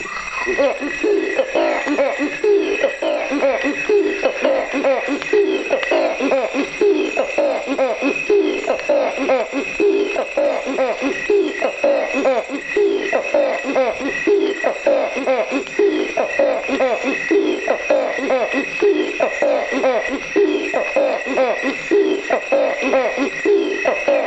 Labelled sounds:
Nkulengu Rail (Himantornis haematopus)
- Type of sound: call
- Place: Ankasa NR, Ghana
- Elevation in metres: 100
- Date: 2018-02-10 05:00